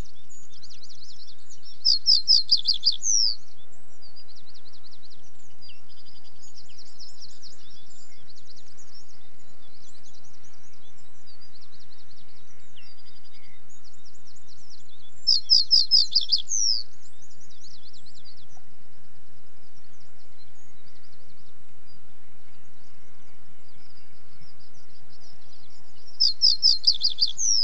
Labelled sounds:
Common Reed Bunting (Emberiza schoeniclus)
- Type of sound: song